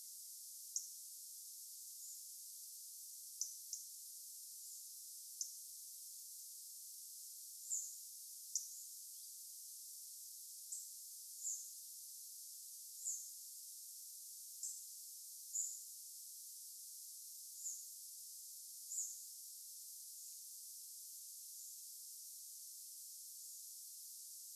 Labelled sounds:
Hawfinch (Coccothraustes coccothraustes)
- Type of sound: call
- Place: Stadtwald Augsburg, WEST OF LANGES GERÄUMT, Germany
- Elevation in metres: 500
- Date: 2015-08-04 05:30